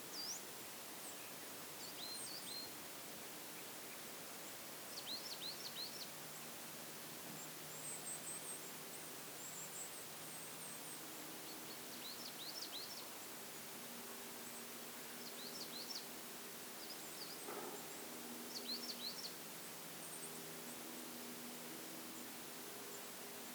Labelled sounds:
Coal Tit (Periparus ater)
- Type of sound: call